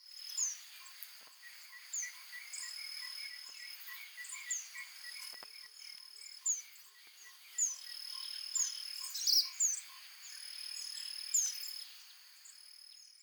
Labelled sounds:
Black-crowned Waxbill (Estrilda nonnula)
- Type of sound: call
- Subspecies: nonnula
- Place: Kibira Forest NP (Teza), Burundi
- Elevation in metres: 2200
- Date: 2019-07-14 12:40
- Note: A few birds feeding in grasses on edge of tea plantation and forest